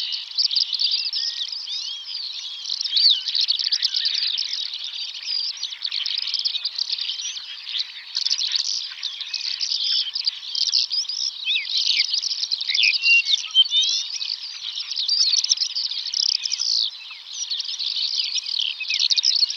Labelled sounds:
Dupont's Lark (Chersophilus duponti)
- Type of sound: song